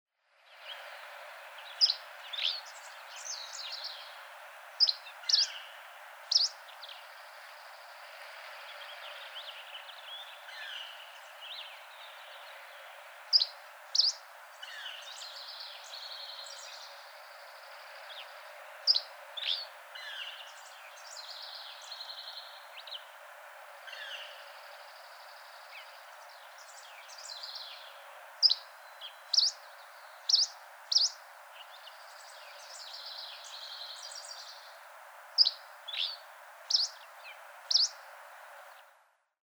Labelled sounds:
American Dusky Flycatcher (Empidonax oberholseri)
- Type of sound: song
- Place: west of Thorp, WA, United States
- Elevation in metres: 678
- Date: 2009-05-02 11:20